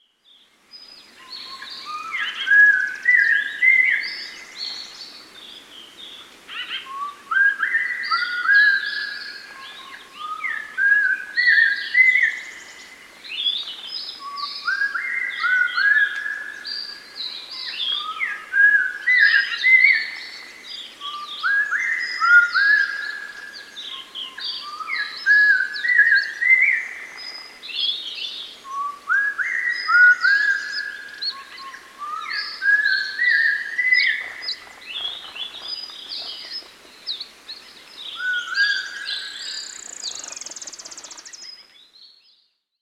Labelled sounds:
Spotted Laughingthrush (Ianthocincla ocellata)
- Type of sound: song
- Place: Sindhupalchok (near Helambu), Bagmati, Central Region, Nepal
- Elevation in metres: 3500
- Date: 2013-03-10 09:00